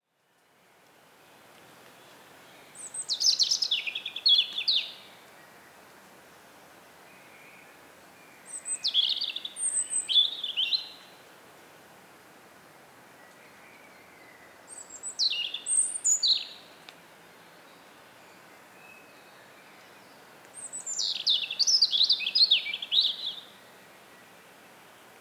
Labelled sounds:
European Robin (Erithacus rubecula)
- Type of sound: song
- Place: Gmina Łękawica (near Kocierz Rychwałdzki), Powiat żywiecki, śląskie, Poland
- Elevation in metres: 550
- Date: 2021-05-01 12:25